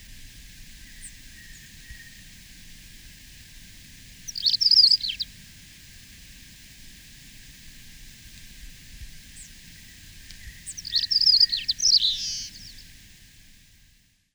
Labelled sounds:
Paramo Pipit (Anthus bogotensis)
- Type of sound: song